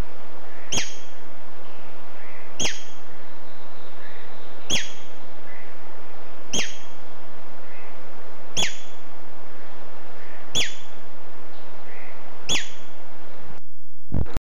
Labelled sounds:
Russet-winged Spadebill (Platyrinchus leucoryphus)
- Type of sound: call